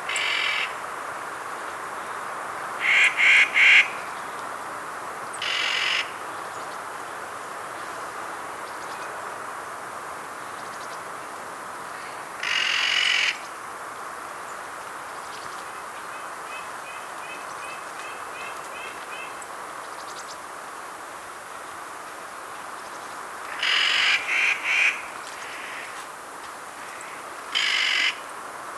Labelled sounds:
Clark's Nutcracker (Nucifraga columbiana)
- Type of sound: call